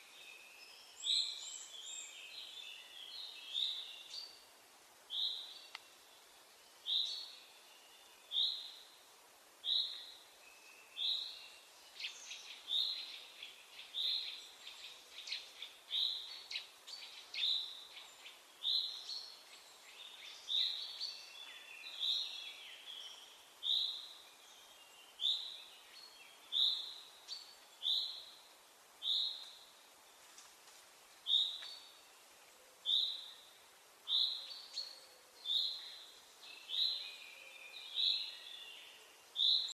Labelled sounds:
Common Chaffinch (Fringilla coelebs)